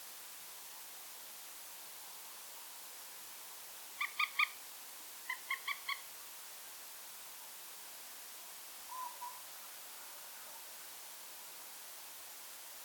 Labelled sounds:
Common Moorhen (Gallinula chloropus)
- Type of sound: nocturnal flight call
- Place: Great Britain (near Langtoft), Lincolnshire, England, United Kingdom
- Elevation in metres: 10
- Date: 2020-04-15 04:23